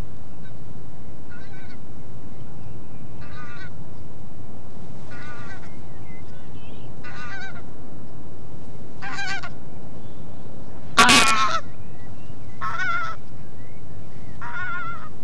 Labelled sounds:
Greylag Goose (Anser anser)
- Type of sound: call